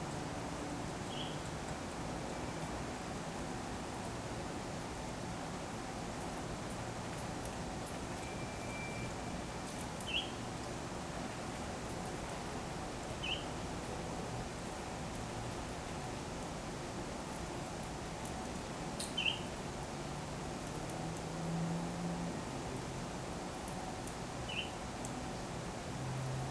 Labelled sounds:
Spotted Redshank (Tringa erythropus)
- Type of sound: nocturnal flight call
- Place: Dunkerque, Nord, Hauts-de-France, France
- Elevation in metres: 10
- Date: 2022-09-06 02:15